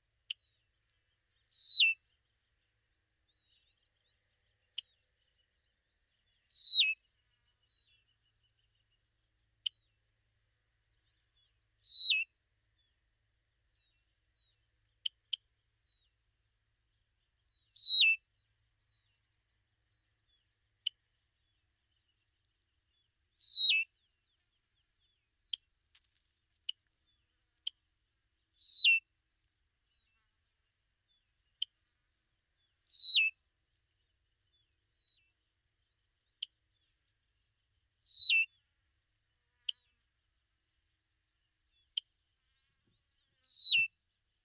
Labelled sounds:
Red-winged Blackbird (Agelaius phoeniceus)